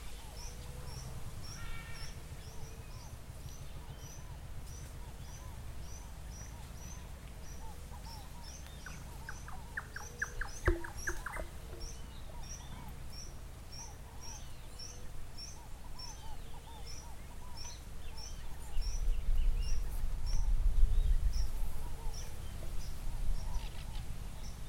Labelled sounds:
Military Macaw (Ara militaris)
- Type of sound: flight call
- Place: Distracción, La Guajira, Colombia
- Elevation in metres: 480
- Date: 2016-06-30 08:00
- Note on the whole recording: Three individuals were seen in dry forest near a creek. They were feeding of fruits of Hura crepitans and Ceiba pentadra. Their presence in the place appears to be seasonal because local people reported their absence for the first semester of the year. Perhaps they move from Santa Marta o Perija mountains. Recording distance was aprox 10 meters